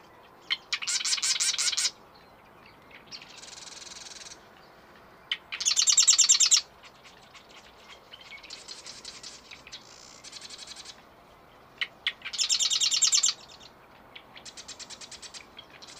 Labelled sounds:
Marsh Wren (Cistothorus palustris)